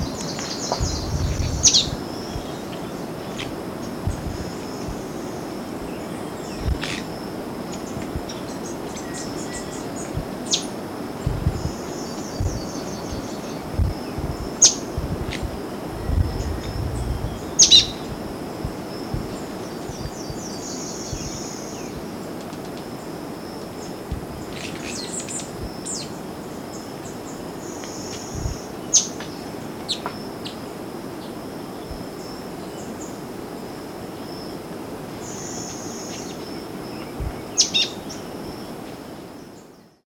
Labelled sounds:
Orange-bellied Euphonia (Euphonia xanthogaster)
- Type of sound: call